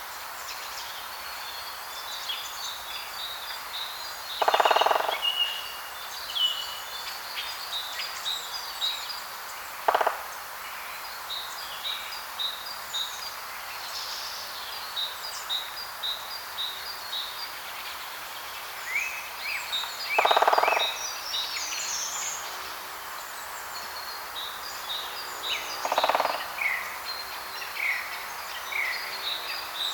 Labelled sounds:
Great Spotted Woodpecker (Dendrocopos major)